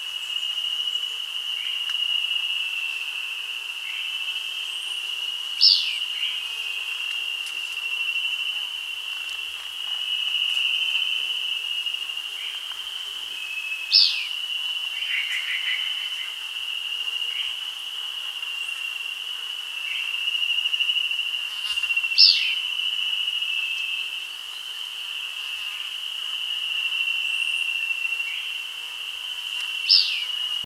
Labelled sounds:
Mountain Elaenia (Elaenia frantzii)
- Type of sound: song